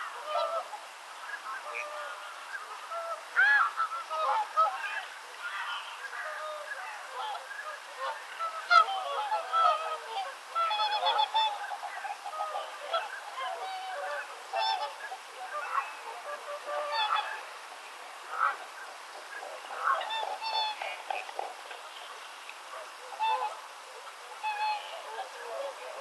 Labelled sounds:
Whooper Swan (Cygnus cygnus)